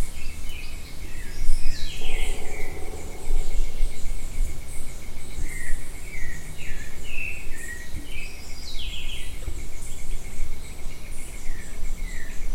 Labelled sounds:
White-breasted Wood Wren (Henicorhina leucosticta)
- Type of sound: song